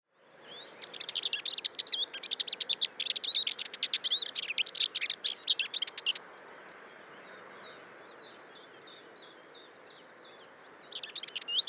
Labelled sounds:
Western Subalpine Warbler (Curruca iberiae)
- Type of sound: song
- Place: Souel, Tarn, Occitanie, France
- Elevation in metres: 240
- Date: 2024-04-13 09:40